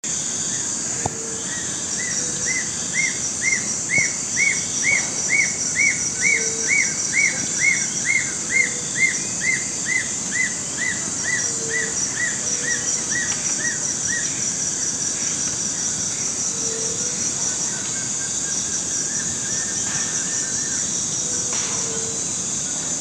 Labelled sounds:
Rusty-breasted Nunlet (Nonnula rubecula)
- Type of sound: song
- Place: Río Yaguas, Loreto, Peru
- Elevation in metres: 111
- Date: 2010-10-23 16:00